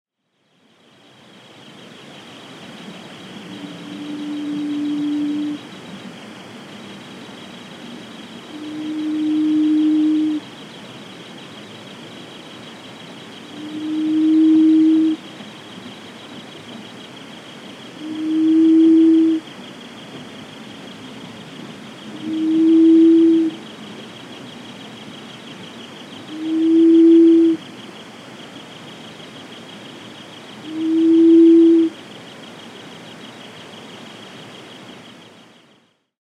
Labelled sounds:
Little Buttonquail (Turnix velox)
- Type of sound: call
- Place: Yathong Nature Reserve, Eastern Boundary, New South Wales, Australia
- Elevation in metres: 190
- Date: 2021-10-05 20:00